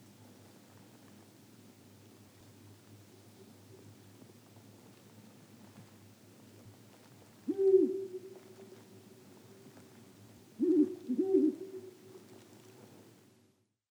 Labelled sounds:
Ural Owl (Strix uralensis)
- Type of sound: song